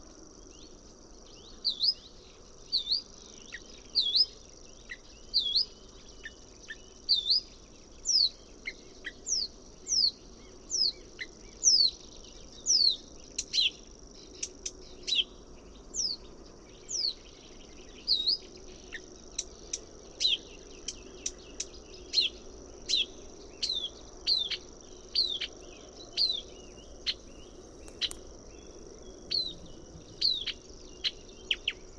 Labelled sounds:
Marsh Warbler (Acrocephalus palustris)